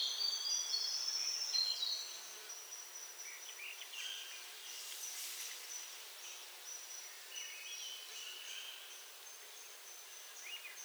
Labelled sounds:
Winter Wren (Troglodytes hiemalis)
- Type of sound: song